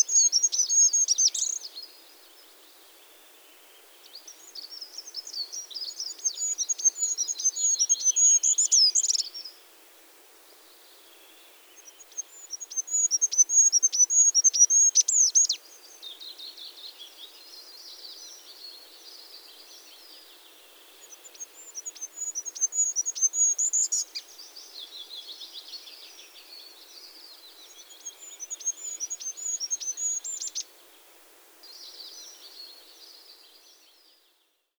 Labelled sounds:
Goldcrest (Regulus regulus)
- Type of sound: song